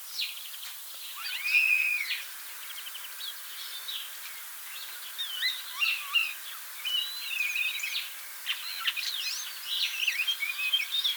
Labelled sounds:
Common Starling (Sturnus vulgaris)